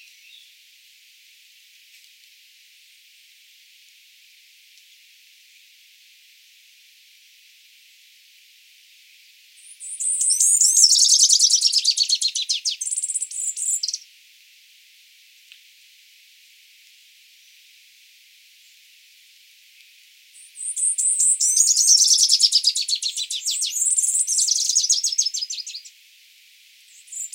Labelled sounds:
Yellow-headed Brushfinch (Atlapetes flaviceps)
- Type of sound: song